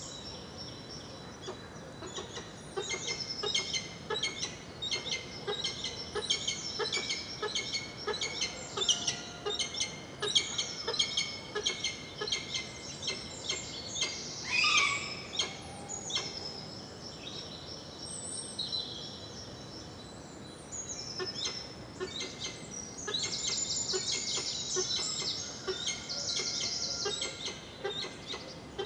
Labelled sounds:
Peregrine Falcon (Falco peregrinus)
- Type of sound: call
- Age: adult
- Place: Calvados, Normandy, France
- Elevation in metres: 20
- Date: 2024-03-18 13:18